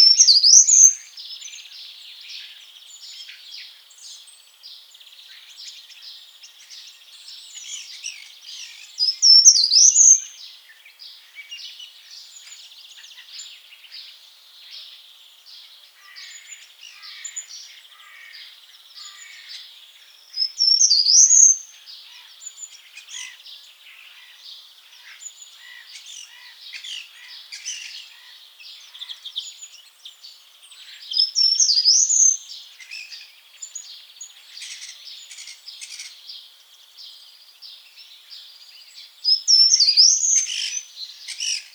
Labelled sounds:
Short-toed Treecreeper (Certhia brachydactyla)